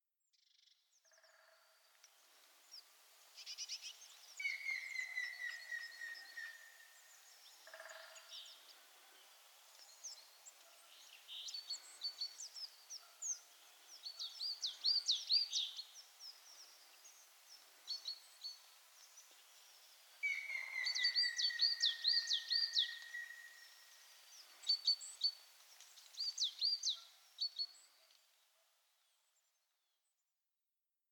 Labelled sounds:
Grey-headed Woodpecker (Picus canus)
- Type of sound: song
- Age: adult
- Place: Överboda, Umeå Municipality, Västerbottens län, Sweden
- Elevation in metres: 110
- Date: 2021-03-13 11:30